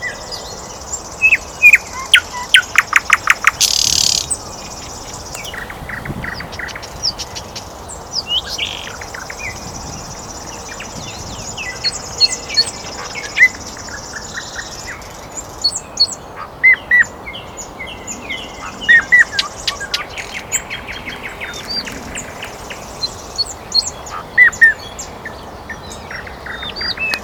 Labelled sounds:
Thrush Nightingale (Luscinia luscinia)
- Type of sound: song